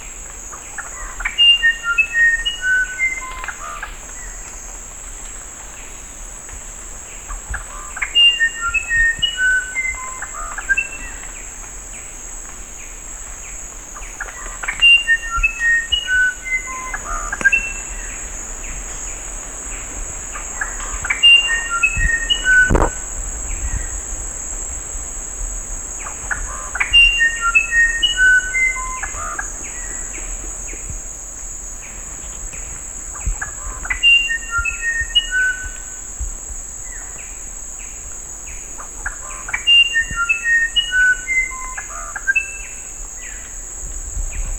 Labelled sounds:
Musician Wren (Cyphorhinus arada)
- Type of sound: song
- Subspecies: arada
- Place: Venezuela San Miguel de Betania, north of Las Claritas, Bolivar, Venezuela
- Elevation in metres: 170
- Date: 1994-07-12